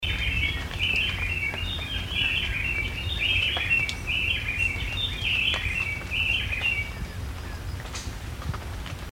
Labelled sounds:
Grey-breasted Wood Wren (Henicorhina leucophrys)
- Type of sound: song
- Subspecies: hilaris
- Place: El Oro: Reserva Buenaventura 9 km WNW Piñas, Ecuador
- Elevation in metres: 750
- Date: 2010-08-04 08:40